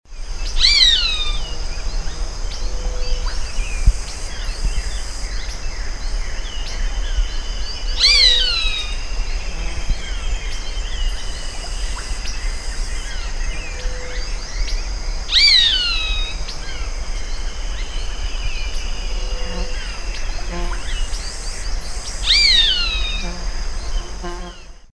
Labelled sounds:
Roadside Hawk (Rupornis magnirostris)
- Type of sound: call
- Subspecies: occiduus
- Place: Limonchayoc, Cusco, Peru
- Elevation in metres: 600
- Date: 2009-10-03 05:50